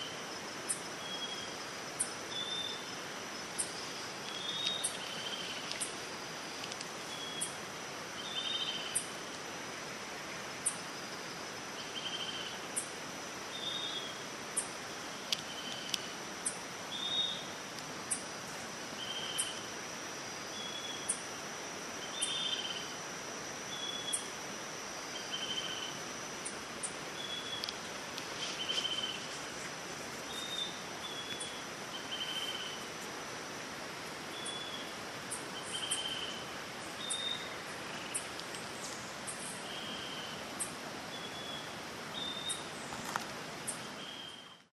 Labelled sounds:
Western Wood Pewee (Contopus sordidulus)
- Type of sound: call